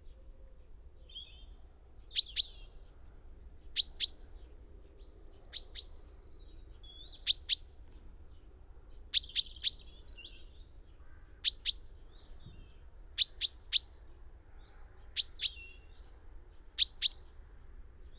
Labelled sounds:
Common Chaffinch (Fringilla coelebs)
- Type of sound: call